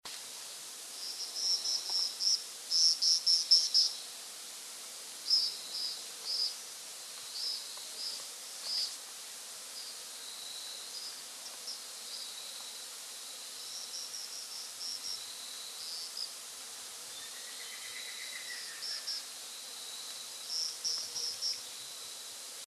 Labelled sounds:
Neotropical Palm Swift (Tachornis squamata)
- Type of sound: call
- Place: Rio Sucuriú, Três Lagoas, Mato Grosso do Sul, Brazil
- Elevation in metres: 290
- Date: 2019-07-22 7:01
- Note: DCB 763-2a